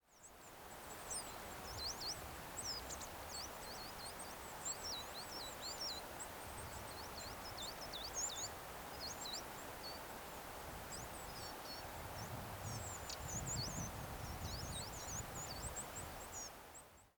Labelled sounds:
Coal Tit (Periparus ater)
- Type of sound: call
- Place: Gäfner Höhe, Laterns, Vorarlberg, Austria
- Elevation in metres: 1800
- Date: 2021-10-20 08:00
- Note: mountain pass, 1790m asl, "DayMig", calls in small trees just before flying over